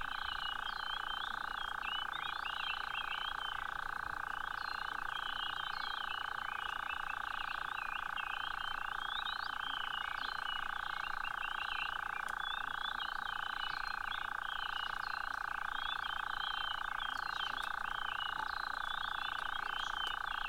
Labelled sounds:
Rufous-cheeked Nightjar (Caprimulgus rufigena)
- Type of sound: call